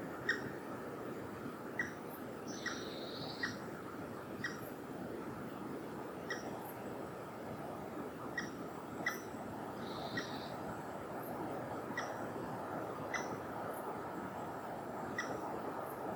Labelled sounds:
Grey-headed Woodpecker (Picus canus)